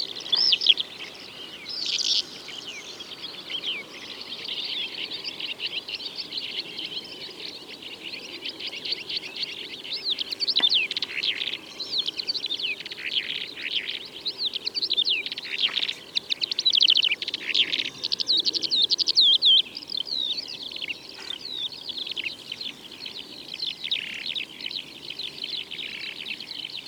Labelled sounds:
Greater Short-toed Lark (Calandrella brachydactyla)